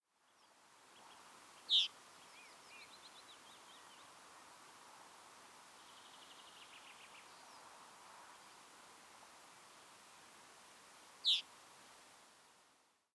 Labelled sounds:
Common Reed Bunting (Emberiza schoeniclus)
- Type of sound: call
- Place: Tychy, Tychy, śląskie, Poland
- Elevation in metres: 240
- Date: 2020-04-23 18:41
- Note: Wet meadows surrounded by mixed forest, high pass filter 2000 Hz 6 dB, ZOOM H1n